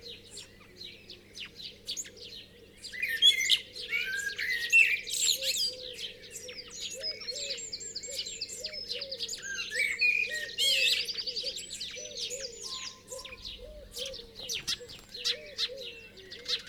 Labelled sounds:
Common Blackbird (Turdus merula)
- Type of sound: song